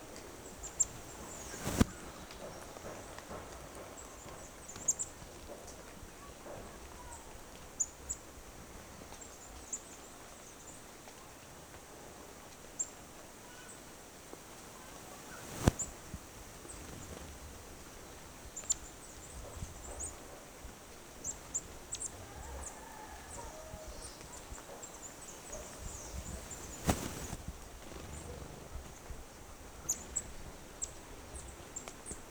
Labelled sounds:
Beryl-spangled Tanager (Tangara nigroviridis)
- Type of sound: call
- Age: adult
- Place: Cresta San Lorenzo, Amazonas, Peru
- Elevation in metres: 3100
- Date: 2022-11-17 07:30